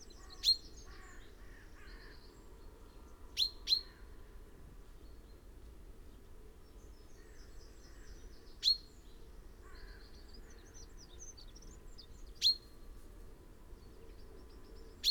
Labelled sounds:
Common Chaffinch (Fringilla coelebs)
- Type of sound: call